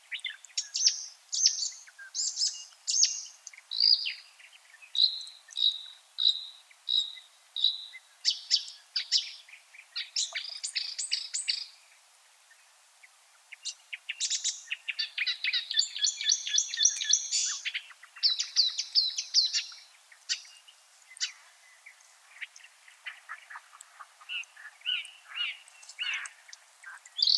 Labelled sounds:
Marsh Warbler (Acrocephalus palustris)
- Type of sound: song